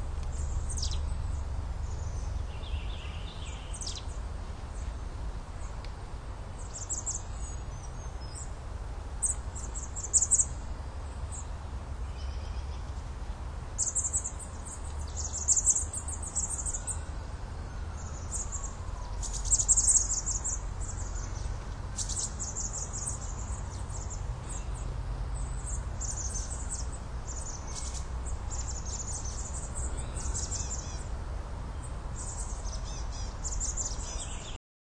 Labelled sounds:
Chestnut-backed Chickadee (Poecile rufescens)
- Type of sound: call